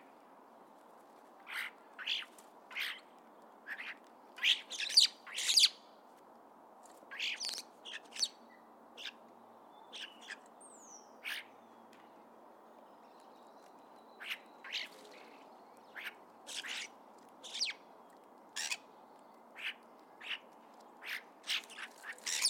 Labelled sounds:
Common Starling (Sturnus vulgaris)
- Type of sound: call